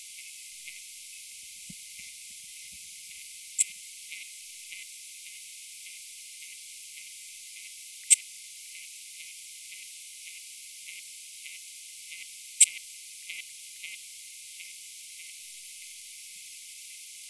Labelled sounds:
Eupholidoptera krueperi
- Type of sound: calling song